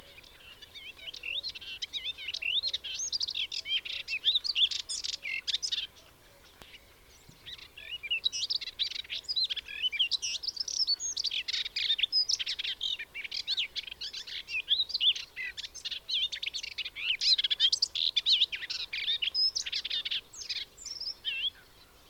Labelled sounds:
Melodious Warbler (Hippolais polyglotta)
- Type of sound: song
- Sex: male
- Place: Hensies, Hainaut, Wallonie, Belgium
- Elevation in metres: 20
- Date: 2020-05-09 10:00
- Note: Bird in migration. HP Filter 750 Hz, -6dB. Telinga Pro 4 + Mixpre 3